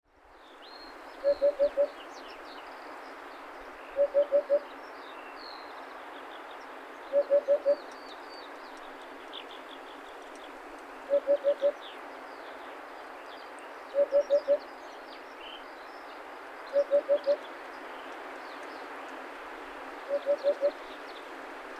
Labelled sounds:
Eurasian Hoopoe (Upupa epops)
- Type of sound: song
- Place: Gmina Jednorożec (near Małowidz), przasnyski, mazowieckie, Poland
- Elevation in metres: 110
- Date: 2015-05-06 14:00